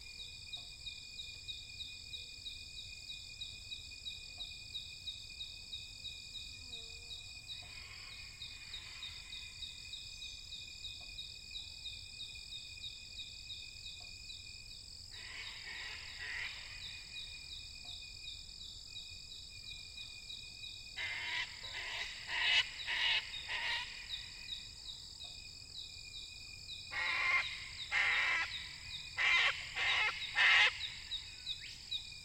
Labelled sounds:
Sulphur-crested Cockatoo (Cacatua galerita)